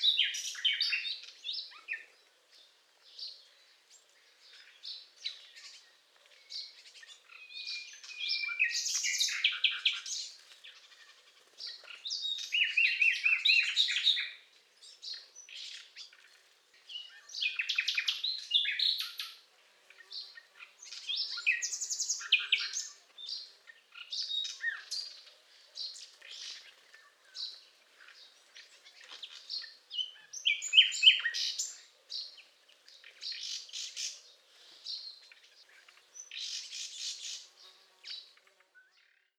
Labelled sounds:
Common Nightingale (Luscinia megarhynchos)
- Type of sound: song